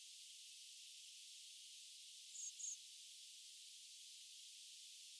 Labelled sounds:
Common Blackbird (Turdus merula)
- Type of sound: flight call, nocturnal flight call
- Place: Tombeek Kerkstraat (near Overijse), Vlaams-Brabant, Vlaanderen, Belgium
- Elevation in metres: 50
- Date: 2020-11-09 23:00